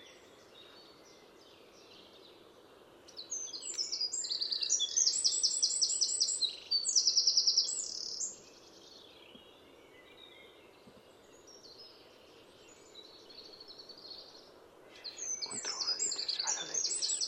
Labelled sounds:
Eurasian Wren (Troglodytes troglodytes)
- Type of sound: song